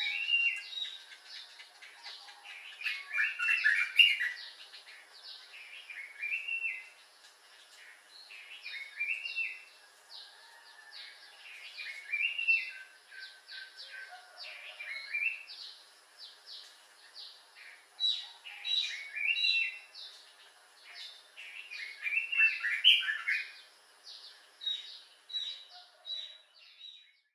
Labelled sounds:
Olive-winged Bulbul (Pycnonotus plumosus)
- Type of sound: song